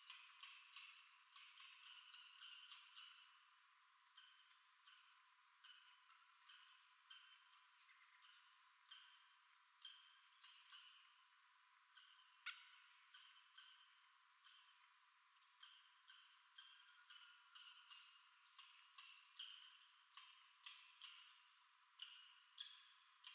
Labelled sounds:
Cooper's Hawk (Accipiter cooperii)